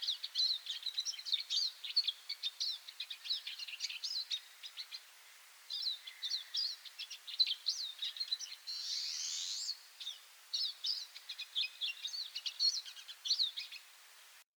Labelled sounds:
Pine Siskin (Spinus pinus)